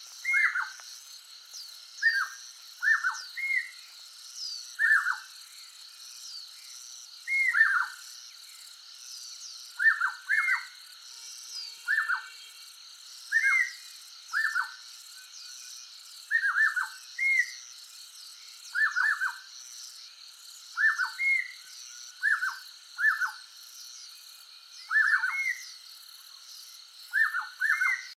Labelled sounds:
Grey-sided Scimitar Babbler (Erythrogenys swinhoei)
- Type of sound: call